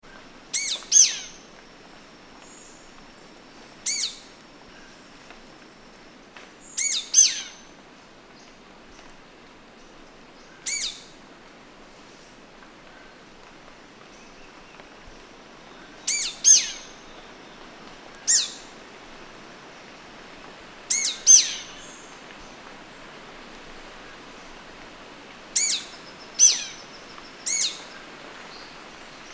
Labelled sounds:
Black-throated Grosbeak (Saltator fuliginosus)
- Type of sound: chamado
- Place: Trilha dos Tucanos, Tapirai, São Paulo, Brazil
- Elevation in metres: 730
- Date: 2016-05-16 07:20
- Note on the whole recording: remarks:Gravação MUITO BOA de A. leucophthalmus; habitat:Mata Atlântica; recorder:Sony PCM-M10; microphone:Sennheiser ME-066; volume setting:5.; weather:Nublado